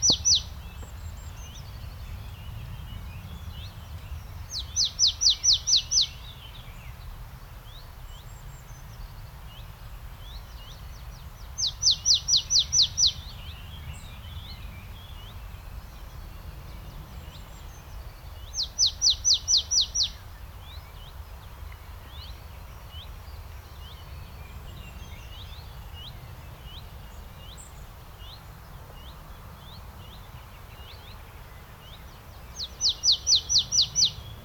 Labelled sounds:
Marsh Tit (Poecile palustris)
- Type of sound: song
- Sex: male
- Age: adult
- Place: Arrondissement de Gex (near Divonne-les-Bains), Ain, Auvergne-Rhône-Alpes, France
- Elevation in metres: 500
- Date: 2022-04-27 10:30